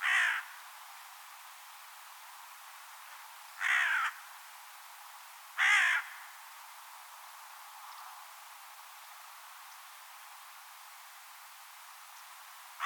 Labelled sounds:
Carrion Crow (Corvus corone)
- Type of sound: call